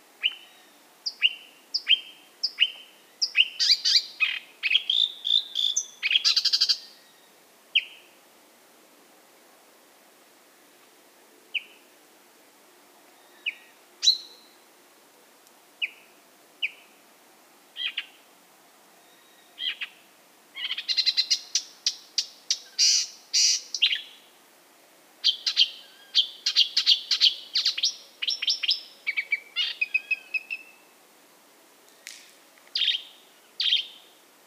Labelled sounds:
Marsh Warbler (Acrocephalus palustris)
- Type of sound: song